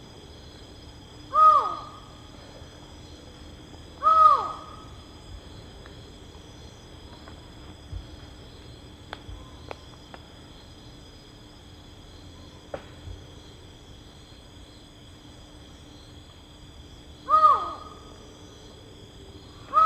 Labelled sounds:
Collared Forest Falcon (Micrastur semitorquatus)